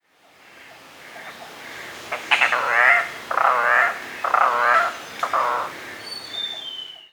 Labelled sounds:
Red-bearded Bee-eater (Nyctyornis amictus)
- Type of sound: song
- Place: Khlong Suan, Khlong Saeng Wildlife Sanctuary, Suratthani Province, Thailand
- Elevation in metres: 110
- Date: 2016-02-27 08:20
- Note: Same bird as XC305631